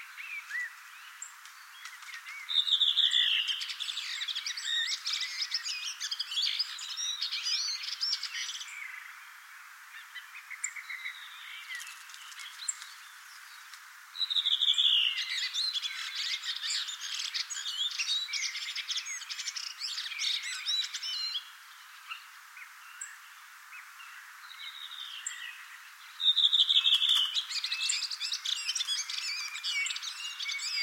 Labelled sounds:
Redwing (Turdus iliacus)
- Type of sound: song